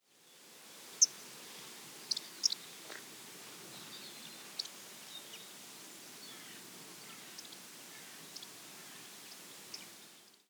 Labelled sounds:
Yellowhammer (Emberiza citrinella)
- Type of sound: flight call
- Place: Payra-sur-l'Hers, Aude, Occitanie, France
- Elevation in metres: 260
- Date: 2019-10-24 11:15
- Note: Active migration. High-pass filtered (1000Hz, 12dB)